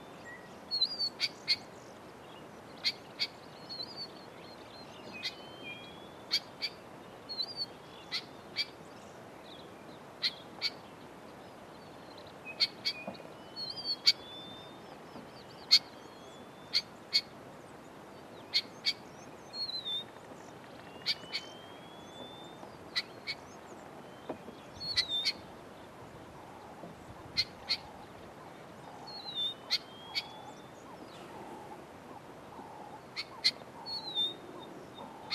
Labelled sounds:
Familiar Chat (Oenanthe familiaris)
- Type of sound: song